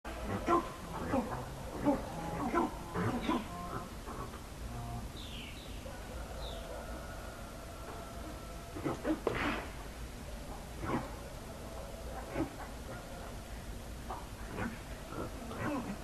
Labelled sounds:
Northern Bald Ibis (Geronticus eremita)
- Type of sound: call
- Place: frontera, cádiz, andalucía, Spain
- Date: 2017-03-01